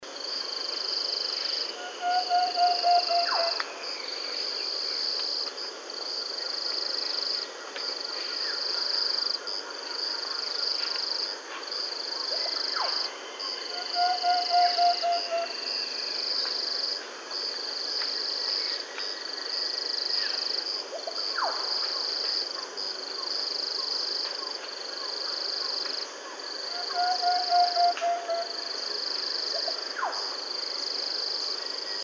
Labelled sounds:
Thrush-like Antpitta (Myrmothera campanisona)
- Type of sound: song
- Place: Amazonia Lodge, Manu, Madre de Dios, Peru
- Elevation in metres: 500
- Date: 2018-05-29 08:07